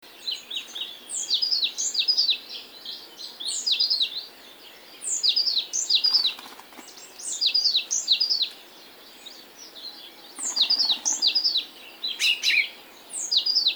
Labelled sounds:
African Blue Tit (Cyanistes teneriffae)
- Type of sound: song
- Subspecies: teneriffae
- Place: Valle de Güímar (near Candelaria), Santa Cruz de Tenerife, Canary Islands, Spain
- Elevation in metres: 1400
- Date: 2003-03-20 10:30